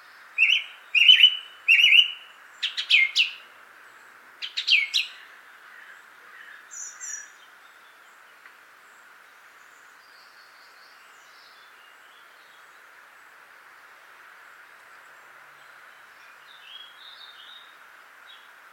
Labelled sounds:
Song Thrush (Turdus philomelos)